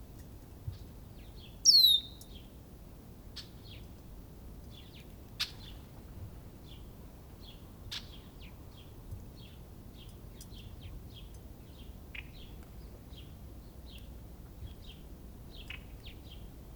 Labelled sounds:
Red-winged Blackbird (Agelaius phoeniceus)
- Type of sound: call